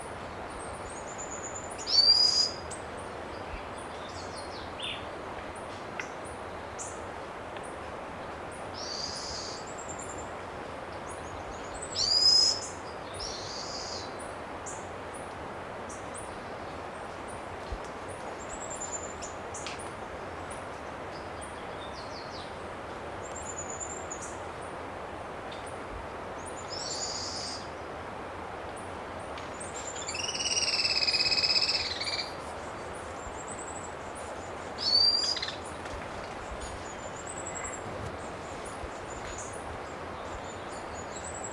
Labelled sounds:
White-banded Tyrannulet (Mecocerculus stictopterus)
- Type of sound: song